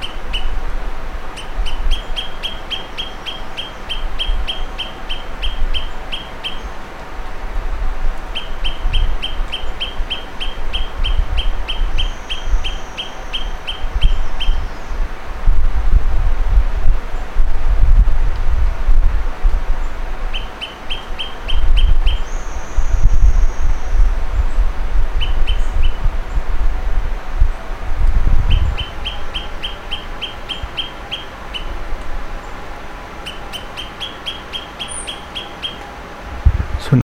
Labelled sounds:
Smoke-colored Pewee (Contopus fumigatus)
- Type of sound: call